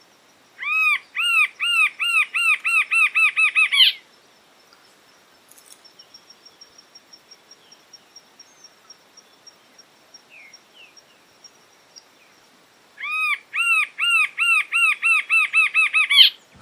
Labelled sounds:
Rufous-winged Antshrike (Thamnophilus torquatus)
- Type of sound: song
- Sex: male
- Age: adult
- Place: Botumirim, Minas Gerais, Brazil
- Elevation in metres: 950
- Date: 2020-01-14 6:00